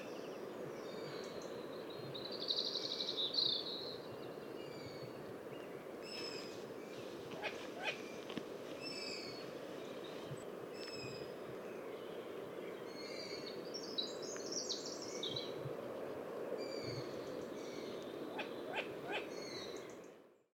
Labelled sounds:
Long-eared Owl (Asio otus)